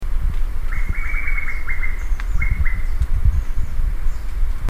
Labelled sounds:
Short-tailed Antthrush (Chamaeza campanisona)
- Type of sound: call, bubbling call
- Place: Juquitiba, São Paulo, Brazil
- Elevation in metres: 700
- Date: 2011-04-06 06:00